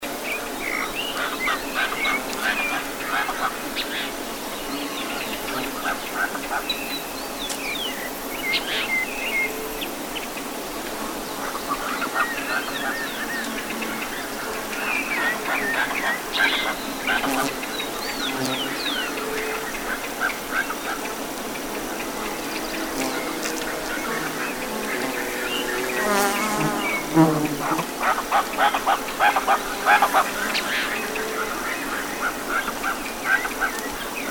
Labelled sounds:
East Brazilian Chachalaca (Ortalis araucuan)
- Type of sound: song
- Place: Chapada Diamantina. Lençóis/Capão trail, Brazil
- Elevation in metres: 1000
- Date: 2001-11-24 07:39